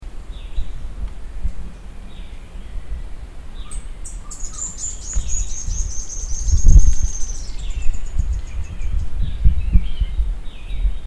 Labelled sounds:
Pallid Spinetail (Cranioleuca pallida)
- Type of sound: song
- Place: APA Capivari Monos, São Paulo, SP, Brazil
- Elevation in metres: 700
- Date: 2010-09-20 07:00
- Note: FNJV 30229